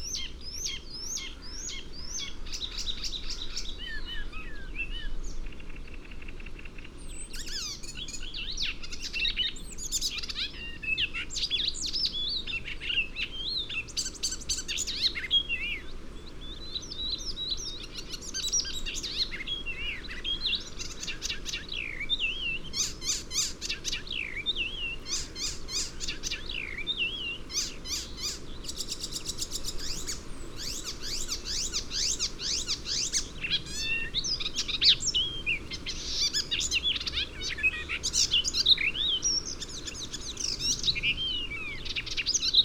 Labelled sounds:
Icterine Warbler (Hippolais icterina)
- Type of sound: song